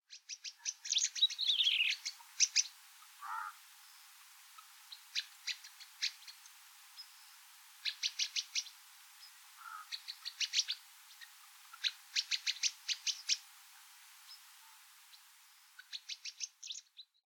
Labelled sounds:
Levaillant's Cisticola (Cisticola tinniens)
- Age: adult
- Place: JB Marks Local Municipality (near Potchefstroom), Southern DC, North West, South Africa
- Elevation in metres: 1400
- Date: 2021-05-29 16:00
- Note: Calling from small pool of water in dry river